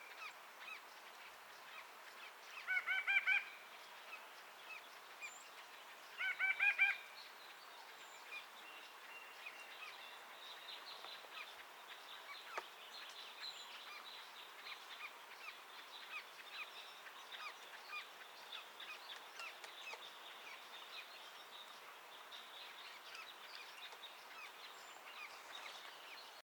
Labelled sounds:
White-breasted Nuthatch (Sitta carolinensis)